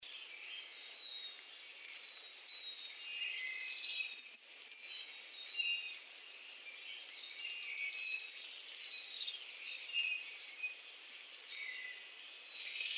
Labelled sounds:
Red-faced Spinetail (Cranioleuca erythrops)
- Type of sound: song
- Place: Reserva Las Tangaras, Mindo, Pichincha, Ecuador
- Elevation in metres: 1400
- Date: 2013-12-09 06:09
- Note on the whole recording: Habitat: second growth and primary forest